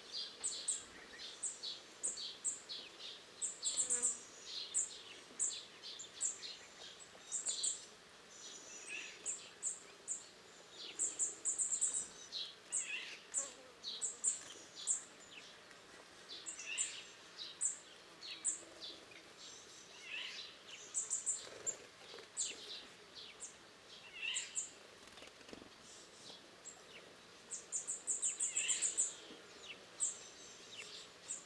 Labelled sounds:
Hawfinch (Coccothraustes coccothraustes)
- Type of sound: alarm call